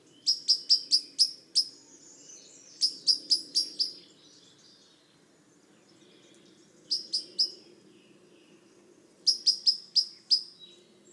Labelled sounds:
Common Blackbird (Turdus merula)
- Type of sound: alarm call
- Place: Raizeux, Yvelines, Île-de-France, France
- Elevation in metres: 130
- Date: 2020-06-09 20:00